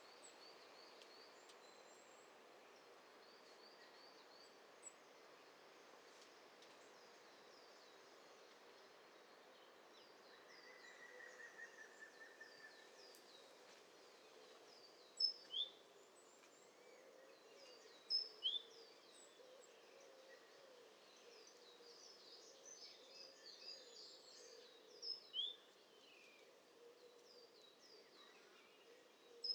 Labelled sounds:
Great Tit (Parus major)
- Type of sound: "ti-buit"